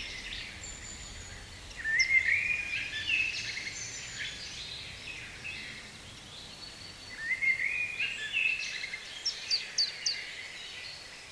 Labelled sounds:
Common Chiffchaff (Phylloscopus collybita)